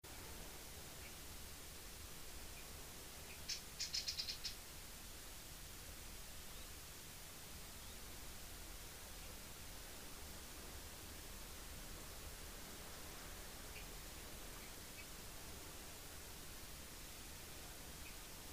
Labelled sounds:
Sardinian Warbler (Curruca melanocephala)
- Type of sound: call
- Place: sierra carbonera, algeciras, cádiz, andalucía, Spain
- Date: 2016-07-24